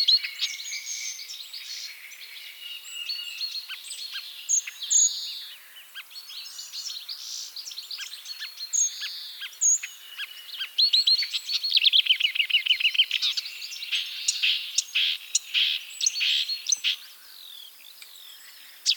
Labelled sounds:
Marsh Warbler (Acrocephalus palustris)
- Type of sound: song